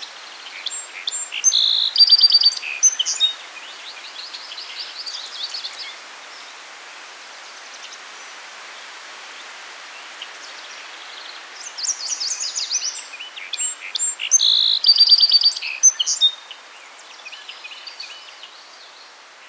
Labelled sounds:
Song Sparrow (Melospiza melodia)
- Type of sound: song